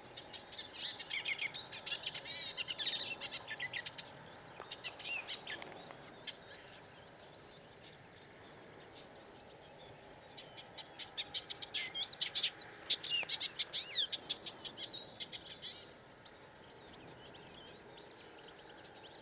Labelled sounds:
Western Olivaceous Warbler (Iduna opaca)